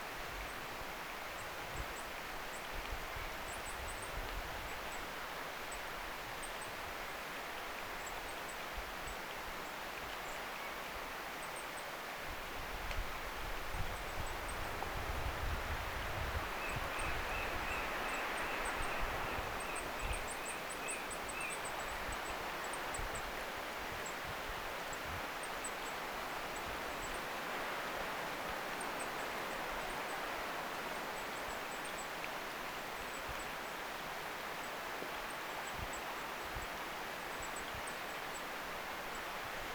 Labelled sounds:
Goldcrest (Regulus regulus)
- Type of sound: call